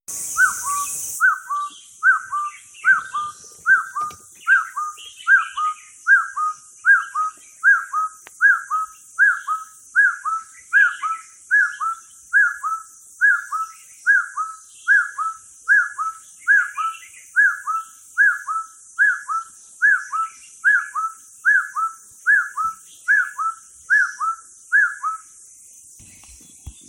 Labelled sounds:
White-cheeked Partridge (Arborophila atrogularis)
- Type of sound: song
- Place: Manas National Park, Baksa, Assam, India
- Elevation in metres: 60
- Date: 2018-05-23 10:40
- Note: Dense undergrowth on the edge of main road. Clear sunny weather